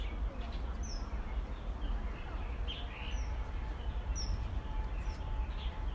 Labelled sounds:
Common Kingfisher (Alcedo atthis)
- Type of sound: call, flight call
- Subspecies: bengalensis
- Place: Shanghai Botanical Garden (黄婆庙河), China
- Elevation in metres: 10
- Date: 2018-03-11 16:30
- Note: Same recording as XC408249